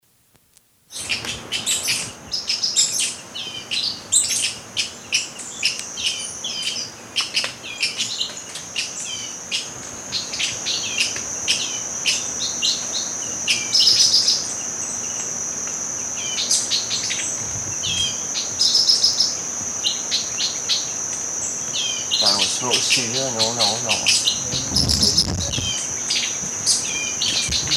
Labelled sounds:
Buff-fronted Foliage-gleaner (Dendroma rufa)
- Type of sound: call
- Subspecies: riveti
- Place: Pichincha: ridge between Río Mindo and Río Nambillo, 3 km SE Mindo, Ecuador
- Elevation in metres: 1600
- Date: 1995-12-04 08:20